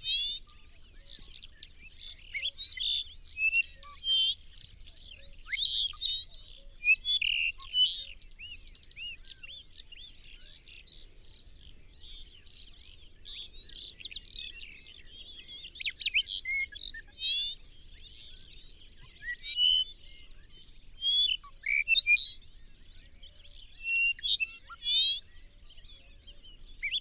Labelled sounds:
Dupont's Lark (Chersophilus duponti)
- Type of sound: song